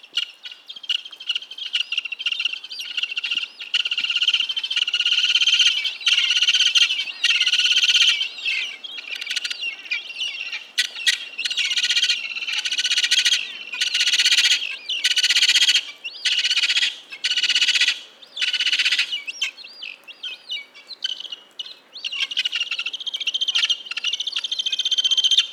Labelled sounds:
Vulturine Guineafowl (Acryllium vulturinum)